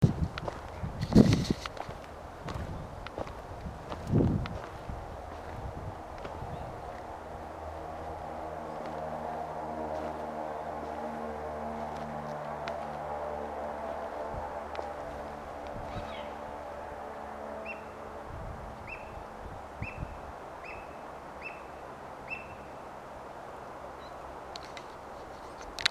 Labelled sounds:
Squirrel Cuckoo (Piaya cayana)
- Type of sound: call, song
- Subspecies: thermophila
- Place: Carretera hacia Aldea Villa Real, Francisco Morazán, Honduras
- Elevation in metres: 1100
- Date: 2017-04-16 14:00